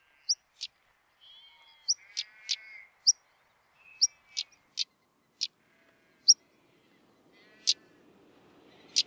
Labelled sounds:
European Stonechat (Saxicola rubicola)
- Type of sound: alarm call
- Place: Fes, Wilaya de Fes, Fes-Boulemane, Morocco
- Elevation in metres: 400
- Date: 2012-04-26 06:00